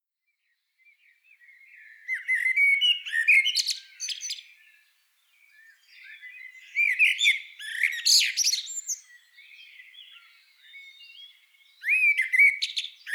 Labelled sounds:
Common Blackbird (Turdus merula)
- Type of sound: dawn song
- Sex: male
- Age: adult
- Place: Essen-Werden, Ruhrgebiet, Nordrhein-Westfalen, Germany
- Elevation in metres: 100
- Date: 2018-04-02 06:10
- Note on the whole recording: 90 - SU18